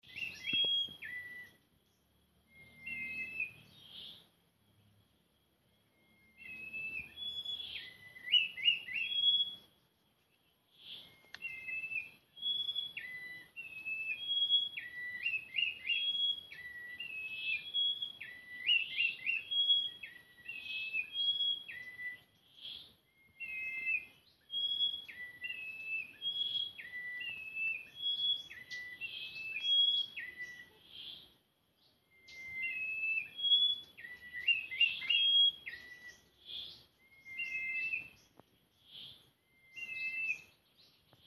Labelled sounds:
Rubeho Warbler (Scepomycter rubehoensis)
- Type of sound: song
- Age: adult
- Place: Ukaguru Mts, North mamiwa forest, Tanzania
- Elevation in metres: 1000
- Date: 2023-04-12 17:19